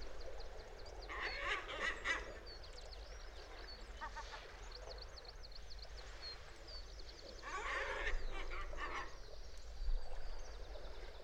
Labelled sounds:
Common Murre (Uria aalge)
- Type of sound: call